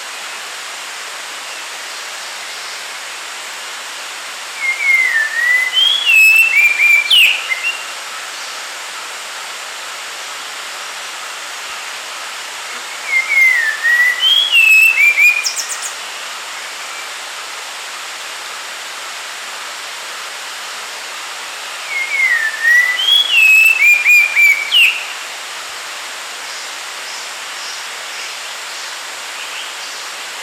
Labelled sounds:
Spot-winged Thrush (Geokichla spiloptera)
- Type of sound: song